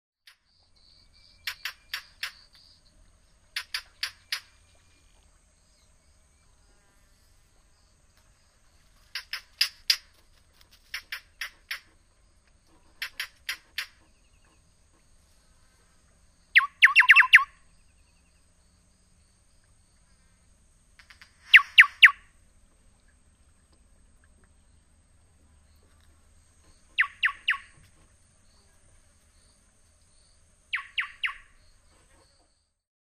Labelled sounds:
Papyrus Gonolek (Laniarius mufumbiri)